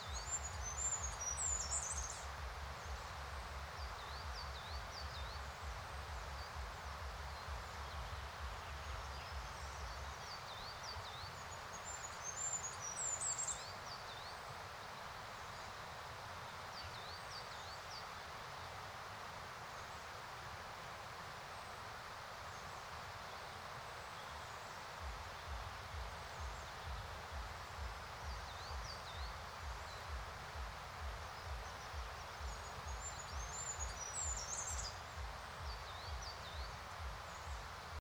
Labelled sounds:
Goldcrest (Regulus regulus)
- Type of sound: song